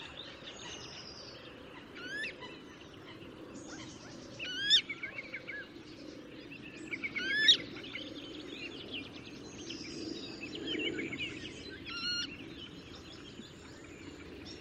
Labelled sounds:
Eurasian Coot (Fulica atra)
- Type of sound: call